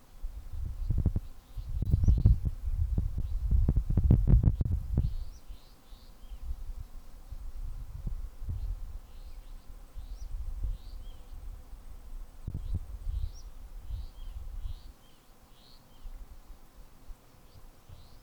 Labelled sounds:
Pale Batis (Batis soror)
- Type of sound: call